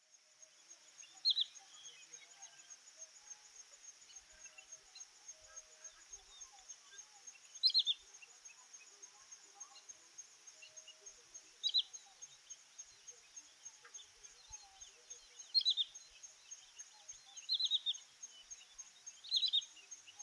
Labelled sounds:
Wood Sandpiper (Tringa glareola)
- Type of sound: call
- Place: Diofior, Fatick, Senegal
- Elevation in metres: 2
- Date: 2016-01-01 18:30
- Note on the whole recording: One or two birds calling out of about a dozen together in a wetland